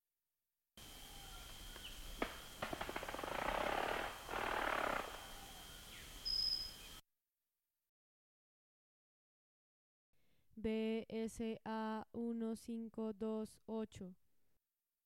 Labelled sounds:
Blue-throated Piping Guan (Pipile cumanensis)
- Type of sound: mecánico
- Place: PNN Chiribiquete, Solano, Caquetá, Colombia
- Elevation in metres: 350
- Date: 2000-01-01